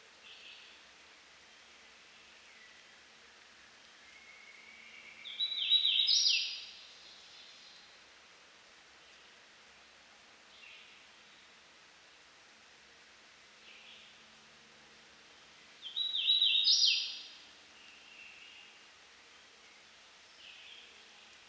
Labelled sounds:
Hooded Warbler (Setophaga citrina)
- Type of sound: song